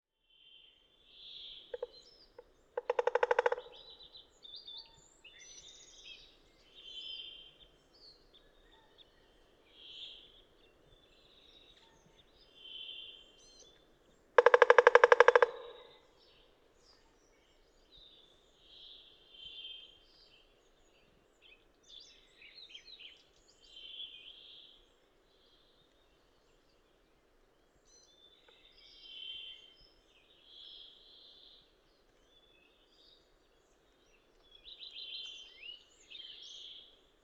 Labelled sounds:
Eurasian Three-toed Woodpecker (Picoides tridactylus)
- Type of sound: drumming
- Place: Ruokojänkkä, Karesuando, Torne lappmark, Sweden
- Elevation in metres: 360
- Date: 2023-06-04 04:09